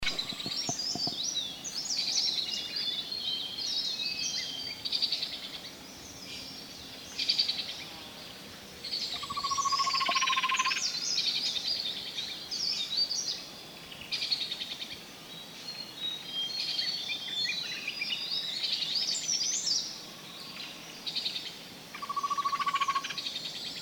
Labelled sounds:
Crescent-chested Babbler (Cyanoderma melanothorax)
- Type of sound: call
- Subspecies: baliense
- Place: Kubu, Karangasem Regency, Bali, Indonesia
- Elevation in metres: 1500
- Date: 2013-02-05 07:00
- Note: Location : 300m before Pura Pasar Agung Flock of 4-5 birds calling from the undergrowth